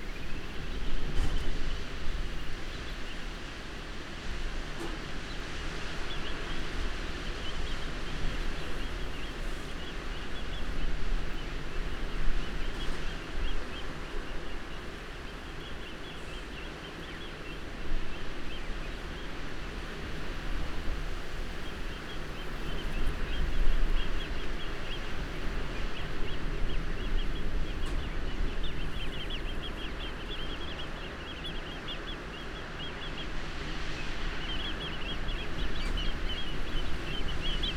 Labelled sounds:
Great Crested Grebe (Podiceps cristatus)
- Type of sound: call